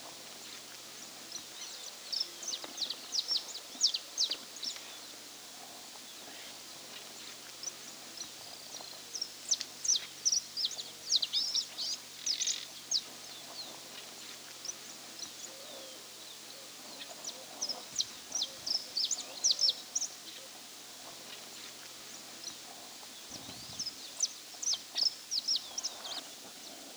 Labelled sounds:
Saffron Finch (Sicalis flaveola)
- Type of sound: song
- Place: Parque Estadual do Espinilho, Barra do Quaraí, Rio Grande do Sul, Brazil
- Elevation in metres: 55
- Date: 2006-01-01 19:21